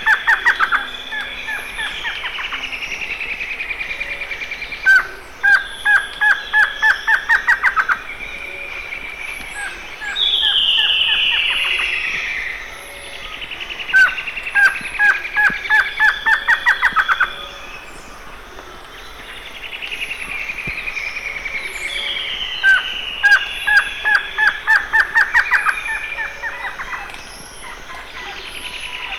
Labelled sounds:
Northern Slaty Antshrike (Thamnophilus punctatus)
- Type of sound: song